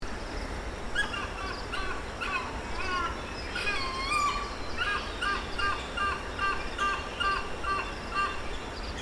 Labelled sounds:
Black-casqued Hornbill (Ceratogymna atrata)
- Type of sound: call, song
- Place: Lobeke National Park, Headquarters, Mambele, Cameroon
- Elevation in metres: 550
- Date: 2019-03-15 08:30
- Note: A differen male than the males and females recorded on fron of the headquarters. In this case I saw him, flying over the canopy and perching in a emergent canopy tree. Recording distance was 20 meters, I guess